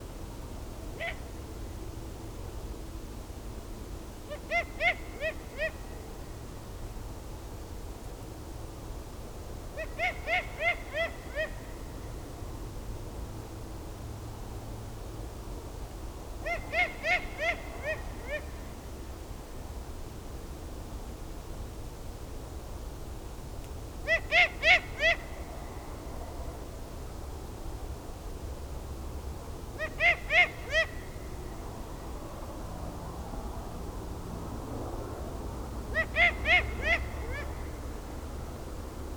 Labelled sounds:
Eurasian Eagle-Owl (Bubo bubo)
- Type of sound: alarm call
- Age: adult
- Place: Wellin, Namur, Wallonie, Belgium
- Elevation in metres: 340
- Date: 2021-09-29 22:44
- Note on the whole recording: Enregistrement nocturne non modifié. Grand-duc d'Europe - Bubo bubo - Eurasian Eagle-Owl